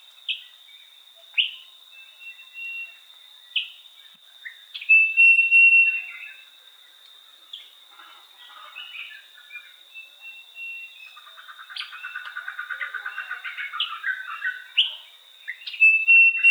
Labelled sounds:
Scaly-breasted Illadopsis (Illadopsis albipectus)